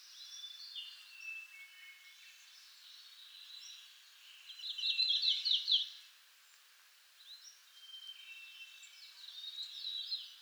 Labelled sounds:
Painted Whitestart (Myioborus pictus)
- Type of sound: duet